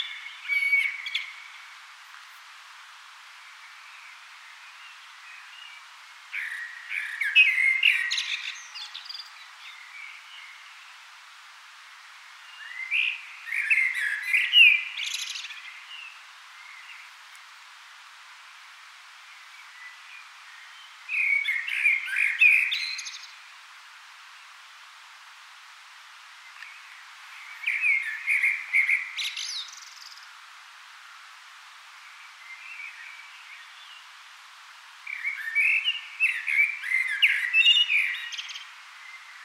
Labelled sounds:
Common Blackbird (Turdus merula)
- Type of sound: song